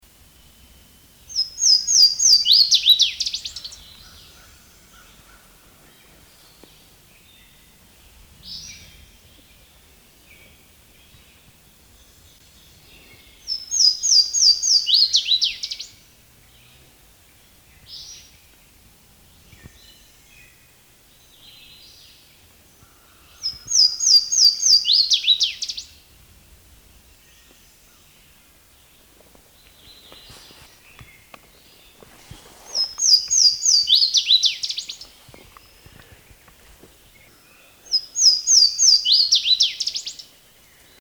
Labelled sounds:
Louisiana Waterthrush (Parkesia motacilla)
- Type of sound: song
- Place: Whalen State Forest, Town of North Harmony (near Sherman), Chautauqua County, New York, United States
- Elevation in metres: 480
- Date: 2016-06-04 07:07